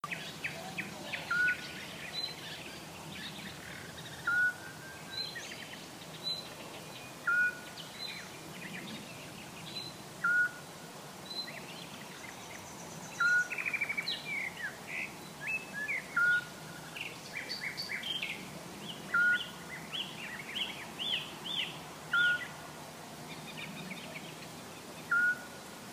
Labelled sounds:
Eurasian Scops Owl (Otus scops)
- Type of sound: call
- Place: Miloslavov, Senec, Bratislavský kraj, Slovakia
- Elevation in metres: 130
- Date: 2018-05-24 21:30
- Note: At least 2 calling males after dusk, 1 (the nearer one) recorded